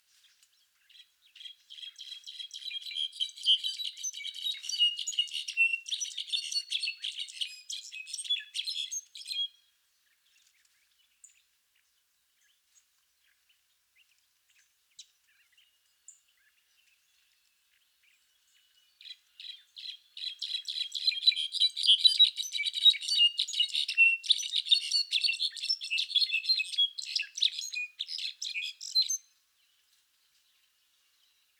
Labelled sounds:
Brown-backed Solitaire (Myadestes occidentalis)
- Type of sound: song
- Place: Santo Domingo Ocotitlán, Tepoztlán, Morelos, Mexico
- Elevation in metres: 2100
- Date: 2021-12-11 09:00